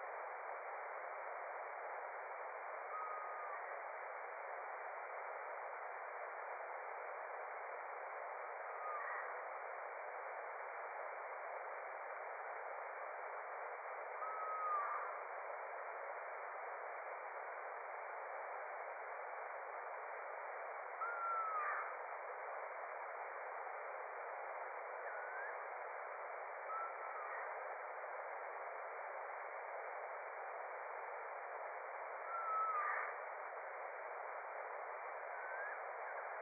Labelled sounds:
Sandy Scops Owl (Otus icterorhynchus)
- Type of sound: song